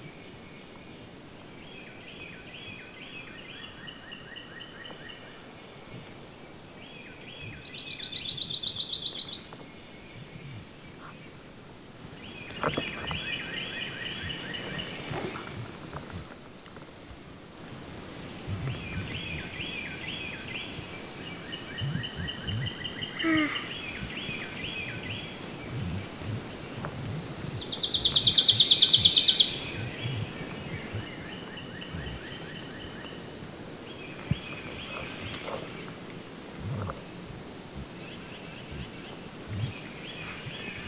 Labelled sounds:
Pine Warbler (Setophaga pinus)
- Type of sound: song